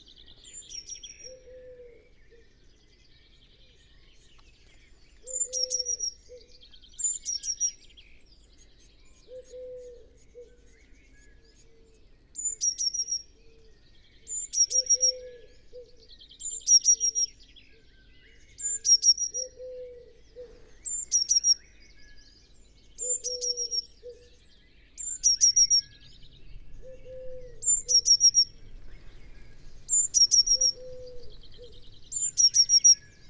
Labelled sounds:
Eurasian Blue Tit (Cyanistes caeruleus)